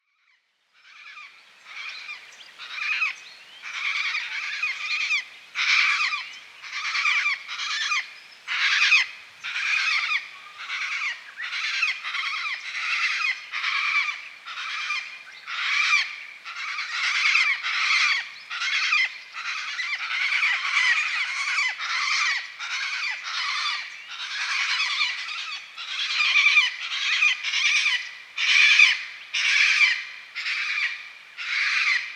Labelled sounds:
Major Mitchell's Cockatoo (Lophochroa leadbeateri)
- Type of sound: call, flight call
- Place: Bowra Station, near Cunnamulla, Queensland, Australia
- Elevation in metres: 200
- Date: 2015-10-14 09:00
- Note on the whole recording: Calls from several birds in flight